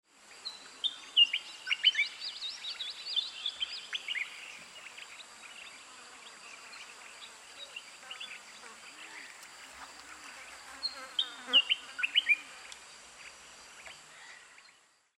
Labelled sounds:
Willie Wagtail (Rhipidura leucophrys)
- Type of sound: song
- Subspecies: melaleuca
- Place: Hauna (Yauenian), East Sepik Province, Papua New Guinea
- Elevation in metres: 45
- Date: 2010-06-12 18:00